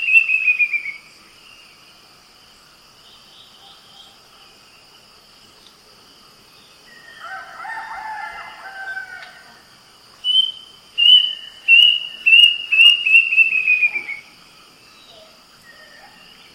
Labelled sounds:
Plaintive Cuckoo (Cacomantis merulinus)
- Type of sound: song